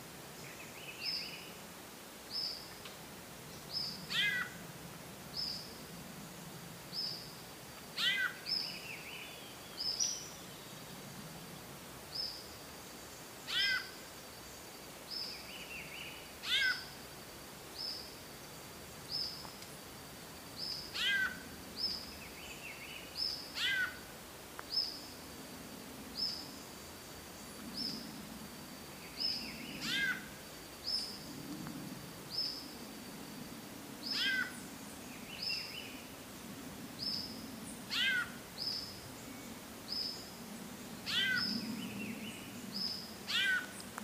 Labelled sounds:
Rough-legged Tyrannulet (Phyllomyias burmeisteri)
- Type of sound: call
- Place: São José dos Campos, São Paulo, Brazil
- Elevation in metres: 900
- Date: 2022-07-24 15:11